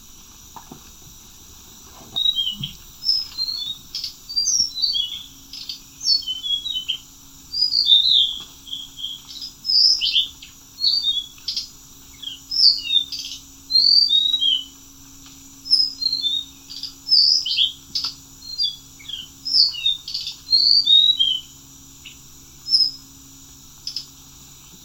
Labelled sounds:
Malaysian Blue Flycatcher (Cyornis turcosus)
- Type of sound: song
- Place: Lower Kinabatangan River, Sabah, Borneo, Malaysia
- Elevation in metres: 10
- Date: 2015-11-11 10:30